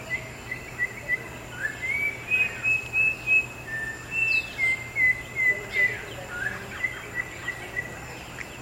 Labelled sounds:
Spot-breasted Oriole (Icterus pectoralis)
- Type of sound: song
- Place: Omega Lodge, El Naranjo, La Ceiba, Honduras
- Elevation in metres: 220
- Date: 2017-04-04 10:00